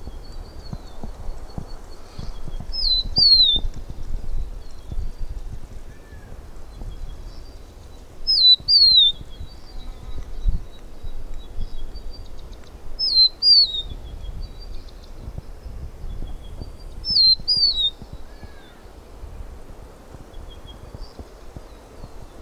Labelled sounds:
Rufous-naped Lark (Mirafra africana)
- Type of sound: call